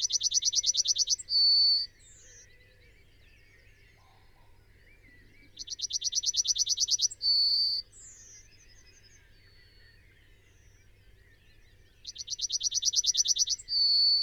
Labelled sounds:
Yellowhammer (Emberiza citrinella)
- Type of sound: song